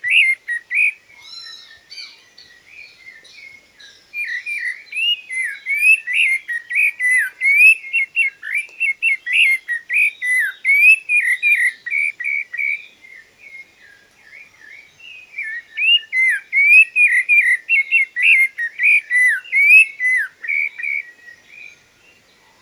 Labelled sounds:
Rufous-bellied Thrush (Turdus rufiventris)
- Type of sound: song